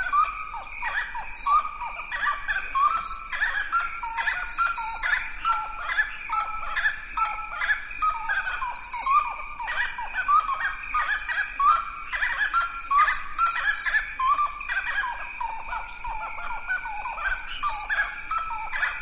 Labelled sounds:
Grey-cowled Wood Rail (Aramides cajaneus)